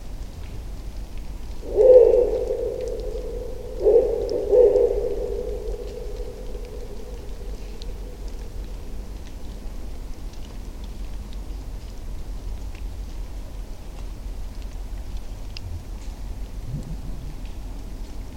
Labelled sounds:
Ural Owl (Strix uralensis)
- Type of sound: song
- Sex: female, male
- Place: Kolartorp, Gästrikland, Sweden
- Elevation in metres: 100
- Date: 2023-03-18 23:29
- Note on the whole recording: SNR 35dB(ISO/ITU)